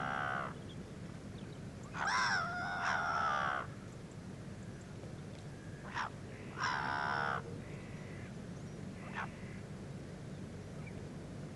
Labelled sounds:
Black-headed Gull (Chroicocephalus ridibundus)
- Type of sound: flight call